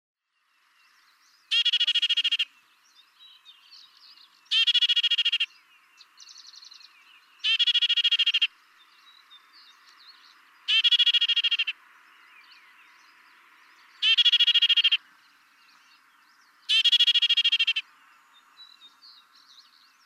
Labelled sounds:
Chinese White-browed Rosefinch (Carpodacus dubius)
- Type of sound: call
- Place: Beishan National Forest Park, Qinghai, China
- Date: 2019-07-06 06:30
- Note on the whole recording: Call, towards the end in flight